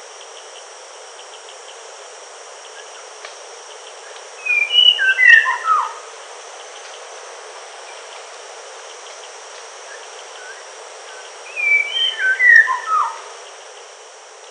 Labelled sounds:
Andaman Shama (Copsychus albiventris)
- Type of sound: song